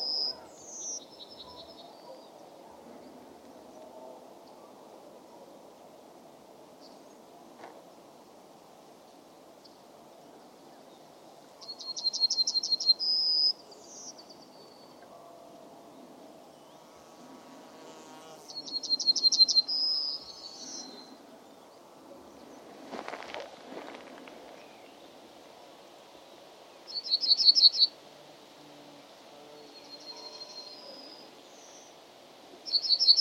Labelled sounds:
Yellowhammer (Emberiza citrinella)